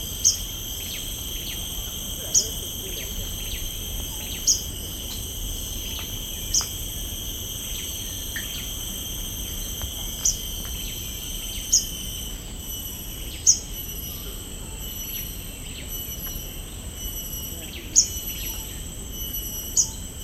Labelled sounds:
Brown-throated Sunbird (Anthreptes malacensis)
- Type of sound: call
- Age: juvenile
- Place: Sungei Buloh Wetland Reseerve, Singapore
- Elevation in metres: 0
- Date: 2021-08-08 09:40
- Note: Single juvenile calling